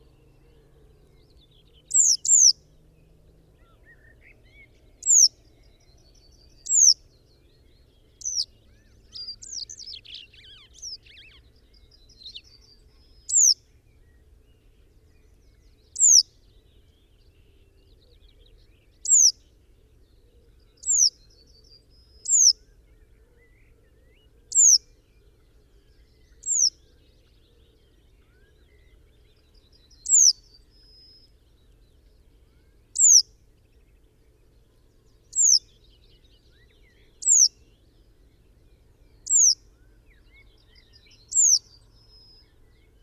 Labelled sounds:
Western Yellow Wagtail (Motacilla flava)